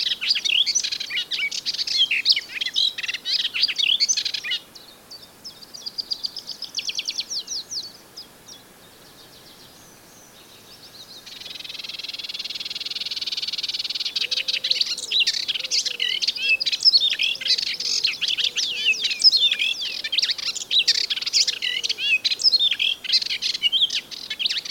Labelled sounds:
Melodious Warbler (Hippolais polyglotta)
- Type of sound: song